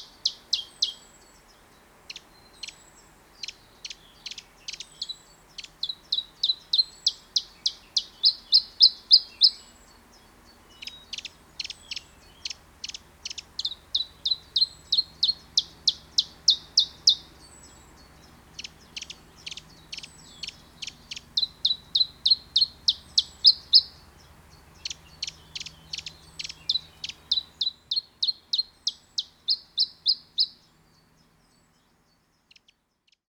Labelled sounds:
Iberian Chiffchaff (Phylloscopus ibericus)
- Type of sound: song